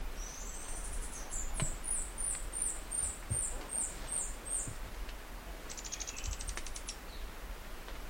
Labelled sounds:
Speckled Hummingbird (Adelomyia melanogenys)
- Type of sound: song
- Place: Garagoa, RP El Secreto, Boyaca, Colombia
- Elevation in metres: 2000
- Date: 2003-04-17 15:06